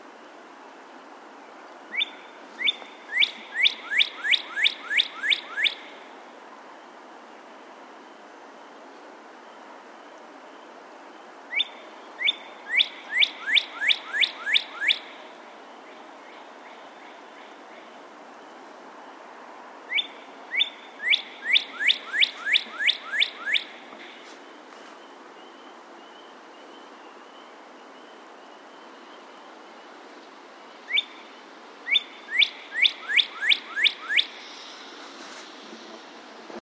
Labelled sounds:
Northern Cardinal (Cardinalis cardinalis)
- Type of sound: dawn song